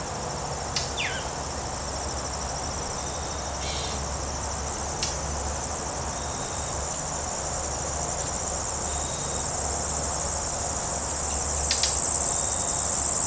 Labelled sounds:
Brown Thrasher (Toxostoma rufum)
- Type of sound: call
- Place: Watchung Reservation (near Mountainside), Union County, New Jersey, United States
- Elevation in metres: 100
- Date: 2020-10-02 11:00